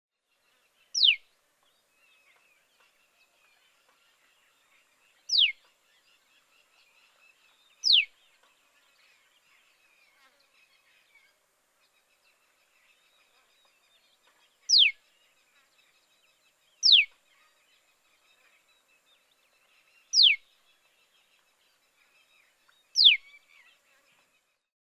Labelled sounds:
Common Tailorbird (Orthotomus sutorius)
- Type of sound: call
- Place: Keoladeo National Park, Bharatpur, Rajasthan, India
- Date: 2019-04-06 16:30